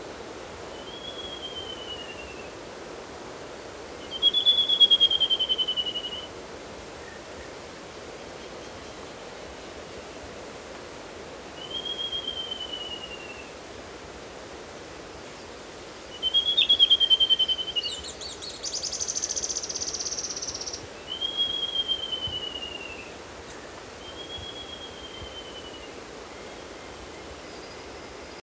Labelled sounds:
Slaty-crowned Antpitta (Grallaricula nana)
- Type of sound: song